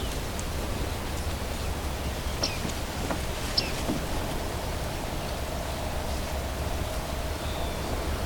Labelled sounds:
Bearded Reedling (Panurus biarmicus)
- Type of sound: call
- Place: Marais du Mas de Pont de Rousty (Étang - Observatoire) - Arles, France
- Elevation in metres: 1
- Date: 2023-03-02 16:00